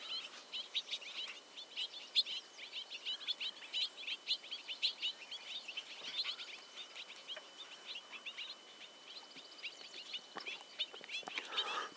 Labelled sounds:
Bobolink (Dolichonyx oryzivorus)
- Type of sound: flight call
- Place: Helmville, Powell County, Montana, United States
- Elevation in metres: 1300
- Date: 2014-07-18 07:00